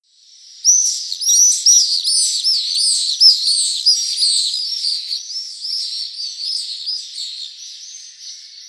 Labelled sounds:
Pallid Swift (Apus pallidus)
- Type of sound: call, duet
- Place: Sevilla, Spain
- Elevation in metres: 10
- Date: 2016-05-05 20:00